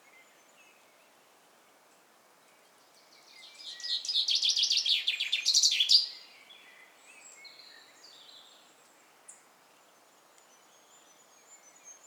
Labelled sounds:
Common Chaffinch (Fringilla coelebs)